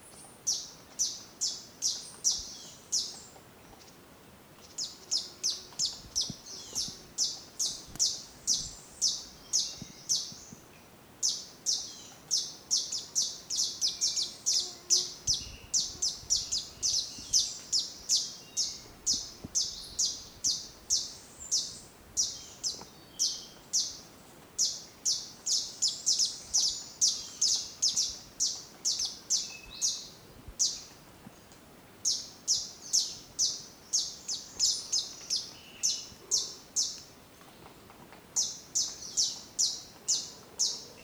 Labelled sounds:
Brown Violetear (Colibri delphinae)
- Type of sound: song